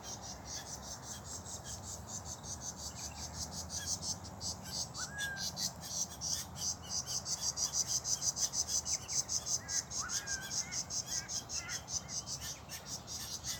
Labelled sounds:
White-browed Scrubwren (Sericornis frontalis)
- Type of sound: alarm call
- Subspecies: laevigaster
- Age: adult
- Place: Aspley, Brisbane City, Queensland, Australia
- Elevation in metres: 30
- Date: 2020-04-02 06:22
- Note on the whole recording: scolding call used while mobbing something (not seen); joined in the mobbing by a Lewin's Honeyeater